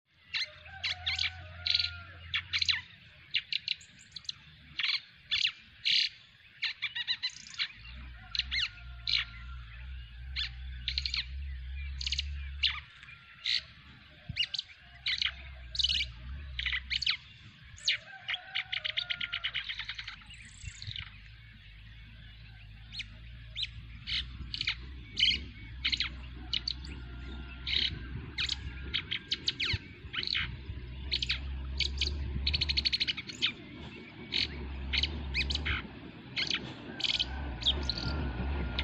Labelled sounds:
White-browed Sparrow-Weaver (Plocepasser mahali)
- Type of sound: song
- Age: adult
- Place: Mandegee farm, oloitoktok, Kenya
- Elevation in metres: 1500
- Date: 2020-11-10 5:51